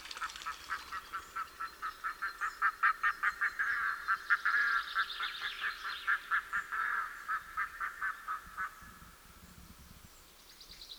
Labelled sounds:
Red-throated Loon (Gavia stellata)
- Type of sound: flight call